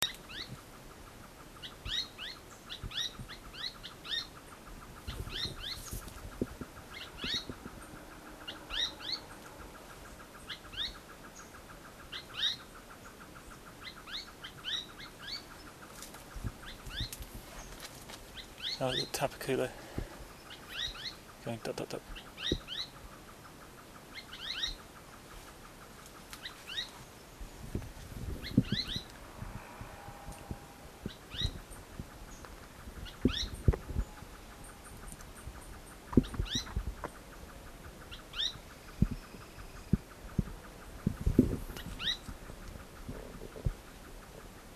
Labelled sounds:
Blackish Tapaculo (Scytalopus latrans)
- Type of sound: call
- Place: La Lana, San Pedro de los Milagros, Antioquia, Colombia
- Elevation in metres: 2760
- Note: tapaculo is the quieter, repetitive single note